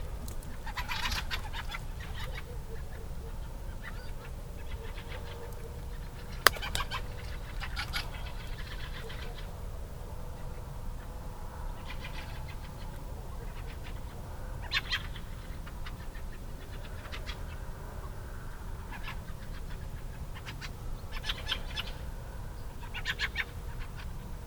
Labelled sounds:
Fieldfare (Turdus pilaris)
- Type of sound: call
- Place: SPA Abov, Hurbanovo, Komárno, Nitriansky kraj, Slovakia
- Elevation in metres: 110
- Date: 2018-02-14 17:30